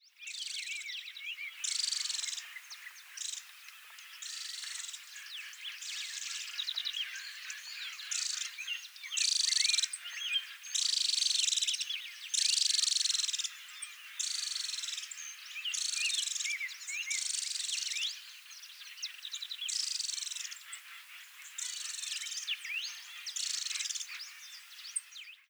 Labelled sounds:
Maquis Canastero (Asthenes heterura)
- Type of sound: call
- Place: Cuesta del Obispo, Salta, Argentina
- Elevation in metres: 1900
- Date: 2017-11-11 09:30